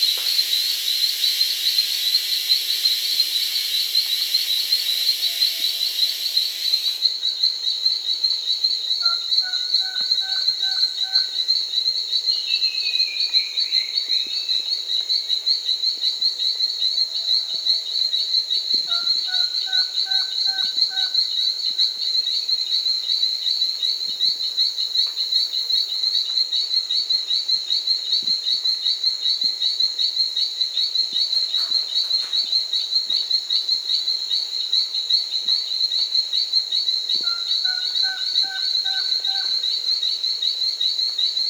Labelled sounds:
White-shouldered Antshrike (Thamnophilus aethiops)
- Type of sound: song